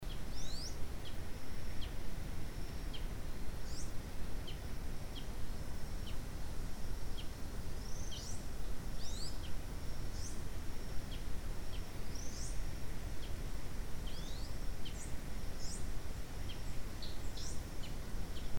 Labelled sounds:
Palm Tanager (Thraupis palmarum)
- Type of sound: call
- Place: Praia do Felix, Ubatuba, Sao Paulo, Brazil
- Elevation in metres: 2
- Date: 2004-02-15 06:27